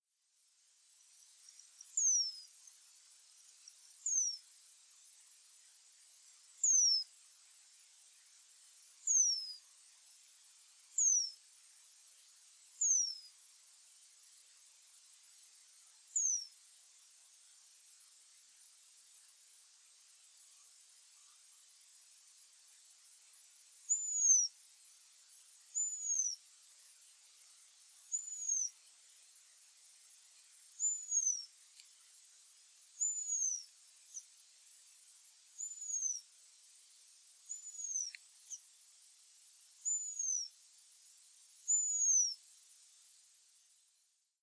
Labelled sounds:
White-crowned Penduline Tit (Remiz coronatus)
- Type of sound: call
- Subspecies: coronatus
- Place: Talasskiy Alatau mountains, South Kazakhstan province, Kazakhstan
- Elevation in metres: 1700
- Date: 2012-04-23 07:30